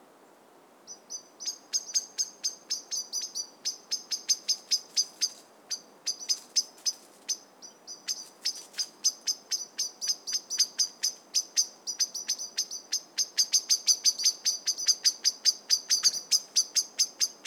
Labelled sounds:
Common Blackbird (Turdus merula)